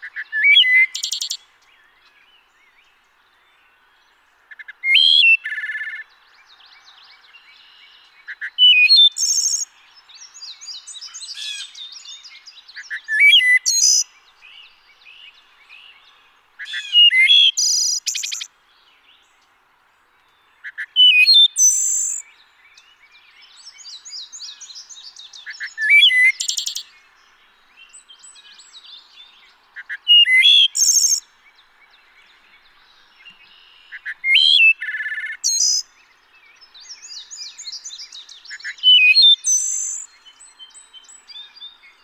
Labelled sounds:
Wood Thrush (Hylocichla mustelina)
- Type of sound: song